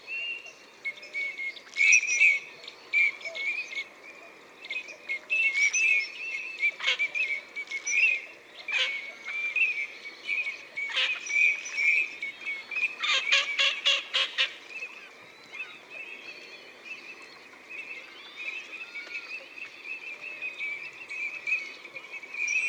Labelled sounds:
Eurasian Teal (Anas crecca)